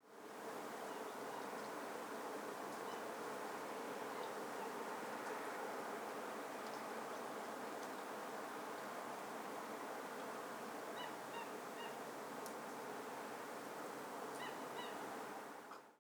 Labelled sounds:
Eurasian Coot (Fulica atra)
- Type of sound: nocturnal flight call
- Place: Cordes-sur-Ciel, Tarn, Occitanie, France
- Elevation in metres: 280
- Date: 2021-01-11 20:00
- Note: High-pass filtered (500Hz, 6dB). m10 + internal mics